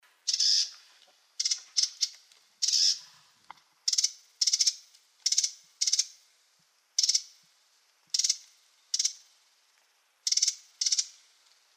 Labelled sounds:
Sinaloa Wren (Thryophilus sinaloa)
- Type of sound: call
- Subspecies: cinereus
- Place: REMM-- El Chalate Grande, Sonora, MX, Mexico
- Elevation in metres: 600
- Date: 2014-12-14 11:43
- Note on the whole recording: Arroyo Palmarito